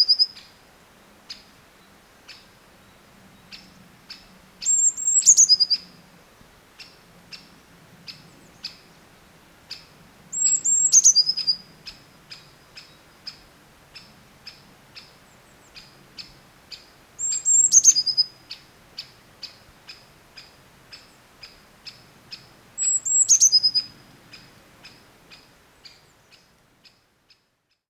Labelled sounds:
Eurasian Blue Tit (Cyanistes caeruleus)